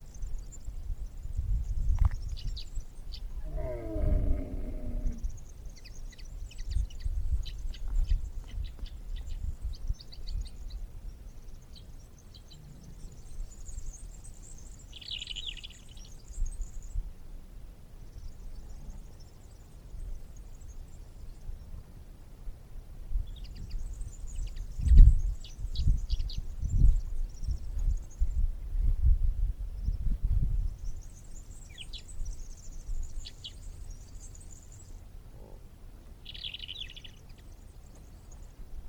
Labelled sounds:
Western Black-eared Wheatear (Oenanthe hispanica)
- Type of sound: song
- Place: argan forests south of Essaouira, Morocco
- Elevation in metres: 5
- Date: 2011-03-25
- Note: in the background, a camel groaning